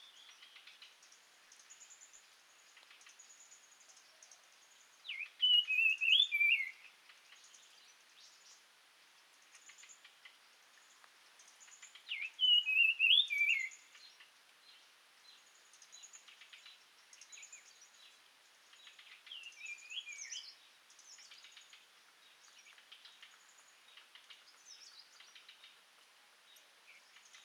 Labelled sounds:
Brown-cheeked Fulvetta (Alcippe poioicephala)